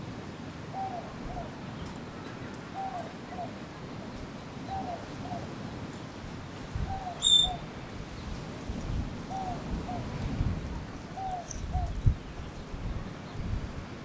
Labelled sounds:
Inca Dove (Columbina inca)
- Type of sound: song
- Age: adult
- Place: Aldea de Miami, Tela., Honduras
- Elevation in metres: 10
- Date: 2020-01-26 12:00
- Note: Grabado con TASCAM DR 05